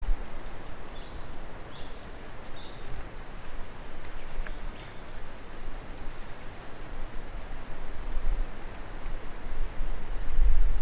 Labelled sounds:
Lesser Greenlet (Pachysylvia decurtata)
- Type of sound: call
- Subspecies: decurtata
- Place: Sámara, Provincia de Guanacaste, Costa Rica
- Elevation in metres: 10
- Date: 2017-01-19 10:00